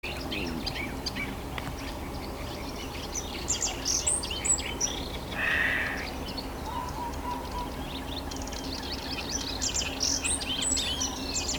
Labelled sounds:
Eurasian Hoopoe (Upupa epops)